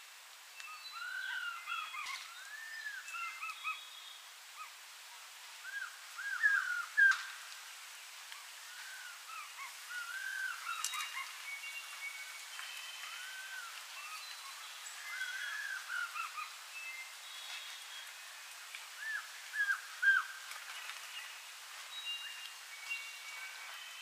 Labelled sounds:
Collared Trogon (Trogon collaris)